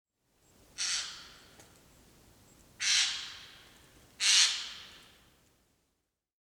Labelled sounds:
Eurasian Jay (Garrulus glandarius)
- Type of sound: call
- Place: Le Bousquet, Aude, Occitanie, France
- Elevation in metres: 1600
- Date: 2024-02-17 16:30